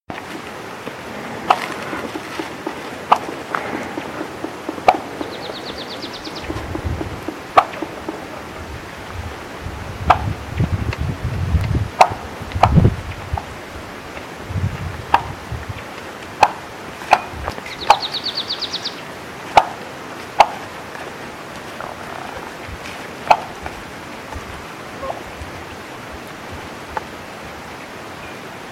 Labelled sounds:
Wild Turkey (Meleagris gallopavo)
- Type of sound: begging call, call
- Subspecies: mexicana
- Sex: female
- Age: juvenile
- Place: North Fork of Rucker Canyon, Chiricahua Mountains, Coronado National Forest, Cochise County, Arizona, United States
- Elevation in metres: 1900
- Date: 2012-06-20 09:00
- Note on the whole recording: Female flushed up in front of me and clucked while strutting back and forth than gradually moved farther away and two young chicks in a shrub near my feet ran after hear making high pitched calls. Gould's subspecies reintroduced into these mountains. Habitat severely-burned pine-oak riparian forest that was affected by the 2011 Horseshoe Two Fire. Mostly charred pine, oak, and juniper snags and ash-covered ground (organic matter in soil burned up), with some oaks regenerating from base and sparse wildflowers and grasses coming up. Amplification, low and high pass filters used in Audacity